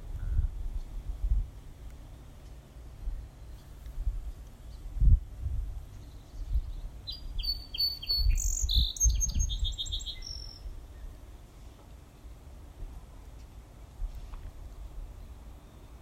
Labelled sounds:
Song Sparrow (Melospiza melodia)
- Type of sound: song